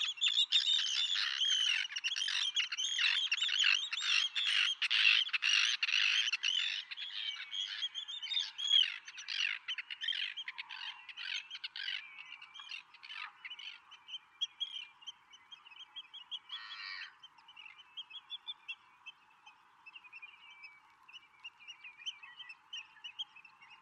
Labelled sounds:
Arctic Tern (Sterna paradisaea)
- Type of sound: call